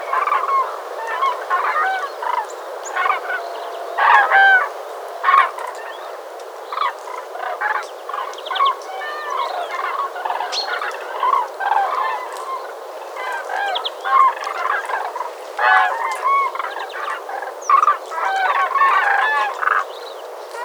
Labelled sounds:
Common Crane (Grus grus)
- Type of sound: flight call